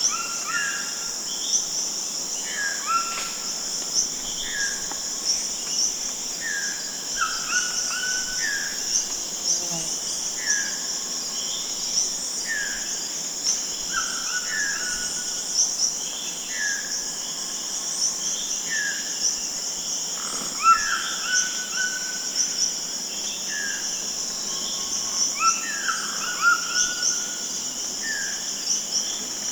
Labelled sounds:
White-throated Toucan (Ramphastos tucanus)
- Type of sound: song